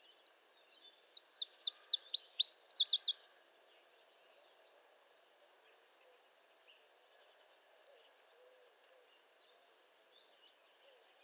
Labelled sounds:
Iberian Chiffchaff (Phylloscopus ibericus)
- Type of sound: song